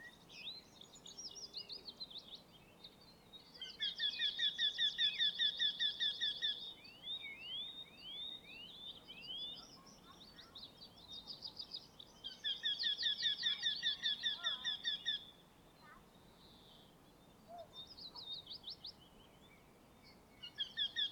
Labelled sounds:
Eurasian Wryneck (Jynx torquilla)
- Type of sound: song